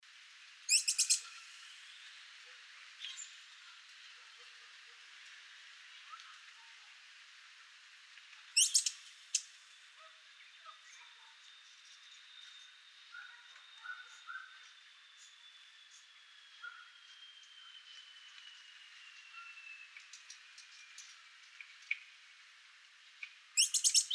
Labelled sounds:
Violet-crowned Hummingbird (Leucolia violiceps)
- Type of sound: call
- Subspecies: ellioti
- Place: Alamos, Sonora, Mexico
- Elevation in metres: 300
- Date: 2014-12-22 14:10
- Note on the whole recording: intervals shortened; bad urban noise somewhat filtered; variety of calls from a perched bird; mostly 'warn-off' calls to guard feeder, some with a chip after them, e.g., 0:52